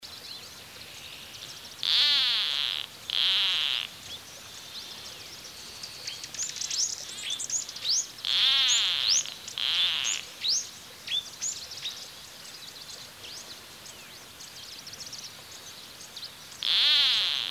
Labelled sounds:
White-tipped Plantcutter (Phytotoma rutila)
- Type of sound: song
- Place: Salta: Finca El Candado, Argentina
- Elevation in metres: 2860
- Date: 2015-01-22 06:47
- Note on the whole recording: Bushy canyon in open grassland